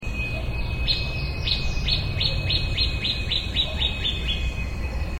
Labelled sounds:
Olivaceous Woodcreeper (Sittasomus griseicapillus)
- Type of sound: song
- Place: Lago do córrego Samambaia - Campus II UFG., Brazil
- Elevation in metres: 700
- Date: 2009-09-17 05:30
- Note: Canto da madrugada - manhã com prénuncio de chuva. Mata fechada e sêca